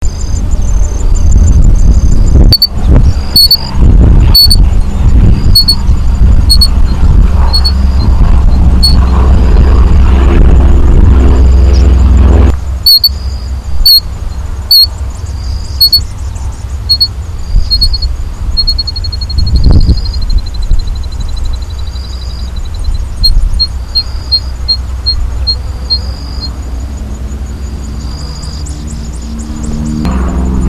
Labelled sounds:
Dwarf Tinamou (Taoniscus nanus)
- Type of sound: song
- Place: Ribeirão Cristal, Cristalina-Goiás, Brazil
- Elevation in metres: 1050
- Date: 2009-03-24 07:00
- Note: Canto de um jovem-Taoniscus ensaiando seus primeiros cantos , provalvelmente com 4 meses(fêmea) Gravado em um pequeno fragmento de campo-limpo cercado de cultura de soja-Barulho de avião agrícola ao fundo